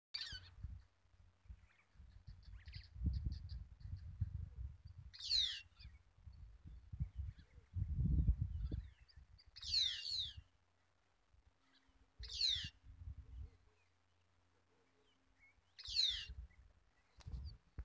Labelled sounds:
White-headed Buffalo Weaver (Dinemellia dinemelli)
- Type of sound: call
- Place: tawi conservancy, amboseli, Kenya
- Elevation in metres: 1200
- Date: 2017-06-06
- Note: two birds seen on top of a tree